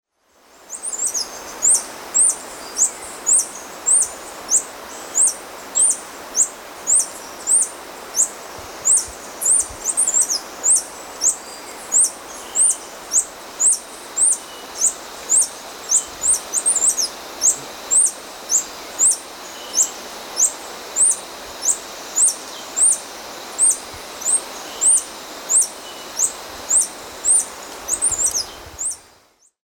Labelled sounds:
Grey-chinned Hermit (Phaethornis griseogularis)
- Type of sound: song, song at a lek
- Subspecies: griseogularis
- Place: Zamora-Chinchipe: Río Bombuscaro, Ecuador
- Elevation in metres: 1000